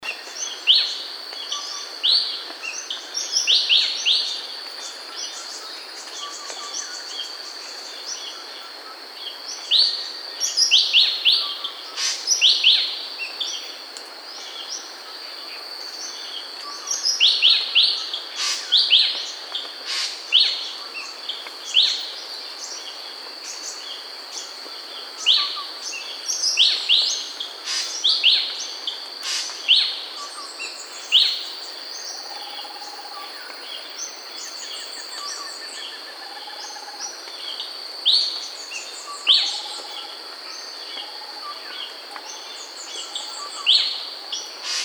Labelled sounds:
Hair-crested Drongo (Dicrurus hottentottus)
- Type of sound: song
- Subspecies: borneensis
- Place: Bakalalan-Bario Rd, Sarawak, Indonesia
- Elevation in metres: 1130
- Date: 2014-04-15 08:19